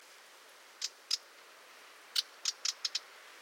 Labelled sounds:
Masked Shrike (Lanius nubicus)
- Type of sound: call
- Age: juvenile
- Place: Lesvos, Northern Aegean, Egeo, Greece
- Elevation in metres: 10
- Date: 2016-08-09 10:00